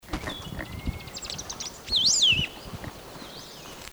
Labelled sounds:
Black-cowled Saltator (Saltator nigriceps)
- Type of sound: song
- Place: Utuana, Canton Calvas, Loja, Ecuador
- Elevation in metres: 2500
- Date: 1998-04-24